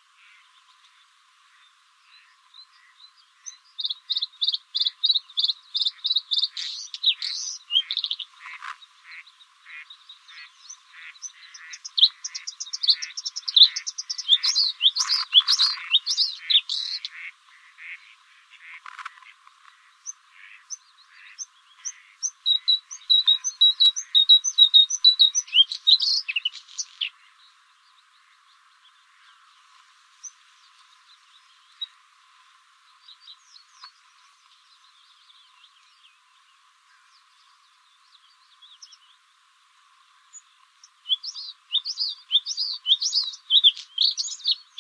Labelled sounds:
Bluethroat (Luscinia svecica)
- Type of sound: song